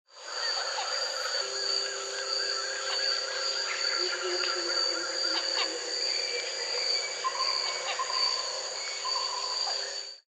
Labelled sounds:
Wrinkled Hornbill (Rhabdotorrhinus corrugatus)
- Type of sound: call
- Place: Lower Kinabatangan River, Sabah, Borneo, Malaysia
- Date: 2017-02-11 17:30